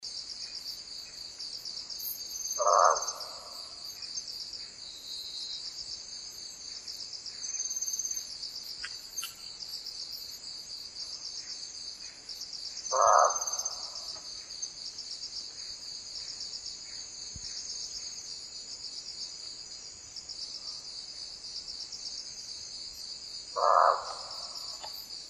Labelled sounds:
Moluccan Scops Owl (Otus magicus)
- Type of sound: call
- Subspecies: albiventris
- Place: Kisol, Flores, Indonesia
- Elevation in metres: 240
- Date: 2009-08-31 03:45